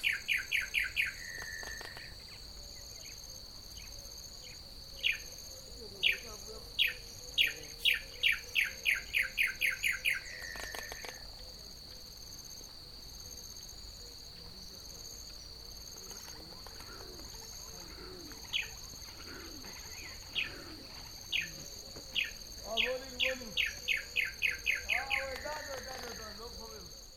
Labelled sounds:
White-winged Swamp Warbler (Bradypterus carpalis)
- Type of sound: song